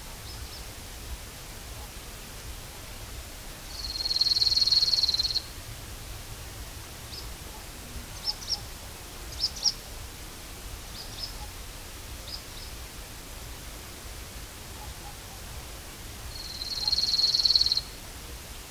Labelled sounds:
Cirl Bunting (Emberiza cirlus)
- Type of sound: song